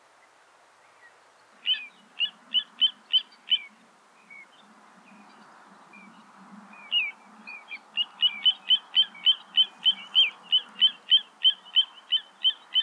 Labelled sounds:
Little Ringed Plover (Charadrius dubius)
- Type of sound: alarm call, duet, flight call, song
- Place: Gmina Podegrodzie (near Podegrodzie), nowosądecki, Lesser Poland Voivodeship, Poland
- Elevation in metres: 300
- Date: 2022-04-18 15:00